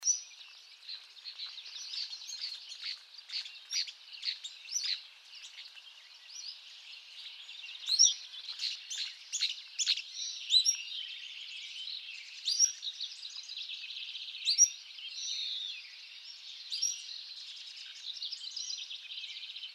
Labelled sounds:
Cordilleran Flycatcher (Empidonax occidentalis)
- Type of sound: call
- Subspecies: hellmayri
- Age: adult
- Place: Lower Penstemon CG, South Hills, Idaho, United States
- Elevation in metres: 2000
- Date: 2018-06-13 04:45
- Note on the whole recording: buzzy and snapping interaction notes and male position notes at start and toward the end, e.g., snapping after 0:53; impression of 3+ birds involving two territories